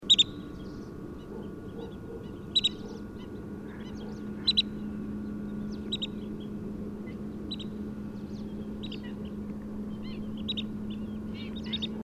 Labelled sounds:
Black-winged Stilt (Himantopus himantopus)
- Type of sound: flight call
- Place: Llacunes de Montral, Spain
- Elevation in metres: 240
- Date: 2016-08-17 09:16